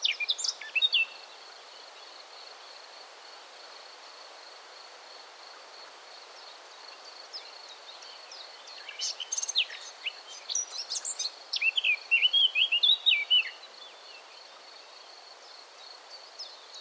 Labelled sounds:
Eurasian Blackcap (Sylvia atricapilla)
- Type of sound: song